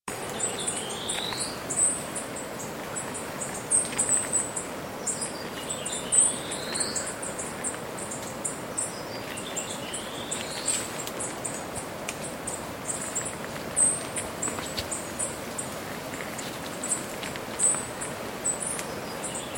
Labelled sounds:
Grey-capped Hemispingus (Kleinothraupis reyi)
- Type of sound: call
- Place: Merida, La Azulita, universidad de los andes, Venezuela
- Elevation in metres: 1400
- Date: 2011-02-04 08:00